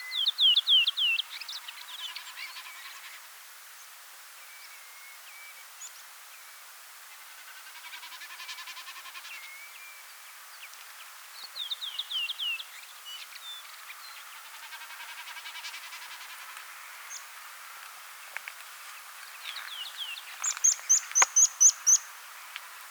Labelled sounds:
Meadow Pipit (Anthus pratensis)